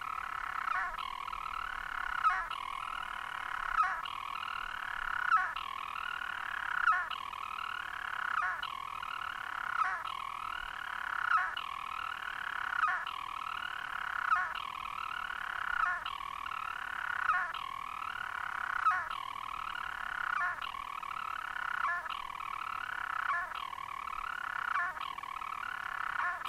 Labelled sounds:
European Storm Petrel (Hydrobates pelagicus)
- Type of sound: song